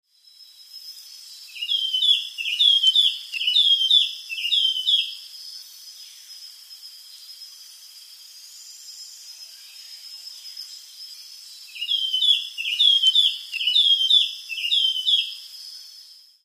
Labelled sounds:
White-breasted Wood Wren (Henicorhina leucosticta)
- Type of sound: song
- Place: Rancho Naturalista, Costa Rica
- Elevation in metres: 950
- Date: 2016-09-19 05:30
- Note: Not sure if this is a Stripe-breasted Wren or a White-breasted Wood-Wren; bird was not visible and it was pre-dawn, but only the wood wrens ever came out in the open. But my study of the vocalizations led me to believe that the SBWR was higher-pitched and more repetitive, whereas the WBWW's songs always seemed to be shorter (one little motif) and more spaced. Thoughts? (Also recorded by the moth light...)